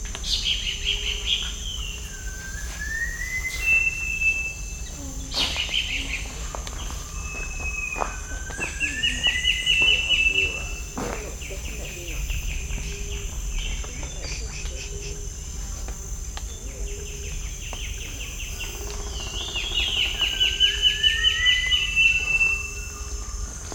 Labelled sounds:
Rufous-crowned Babbler (Malacopteron magnum)
- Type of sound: song
- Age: adult
- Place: Lenggor, Mersing District (near Kahang), Johor, Malaysia
- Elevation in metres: 60
- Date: 2022-07-03 8:30